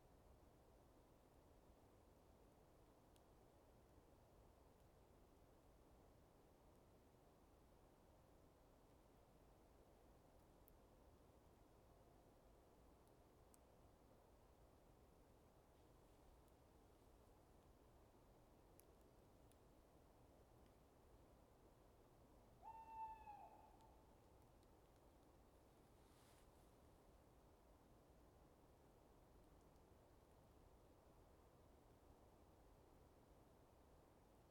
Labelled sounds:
Tawny Owl (Strix aluco)
- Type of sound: call